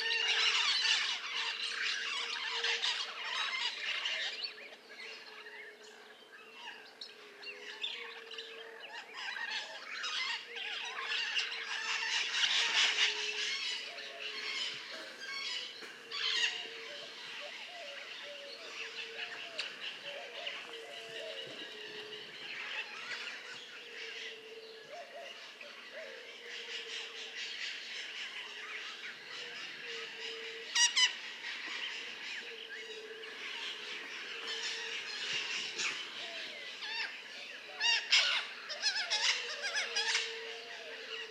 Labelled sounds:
White-fronted Amazon (Amazona albifrons)
- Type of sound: call